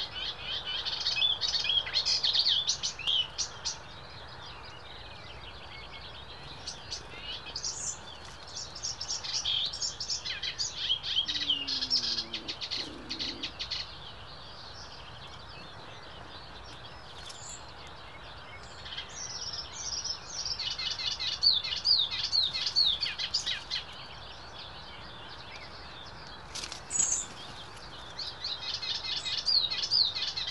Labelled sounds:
Melodious Warbler (Hippolais polyglotta)